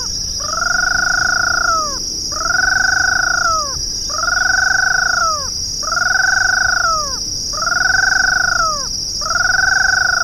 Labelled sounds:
Ash-throated Crake (Mustelirallus albicollis)
- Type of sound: song
- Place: Tremembé, São Paulo, Brazil
- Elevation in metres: 550
- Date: 2017-01-05 07:30